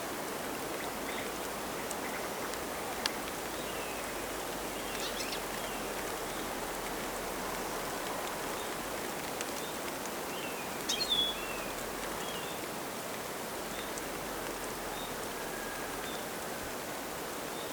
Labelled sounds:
European Goldfinch (Carduelis carduelis)
- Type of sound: call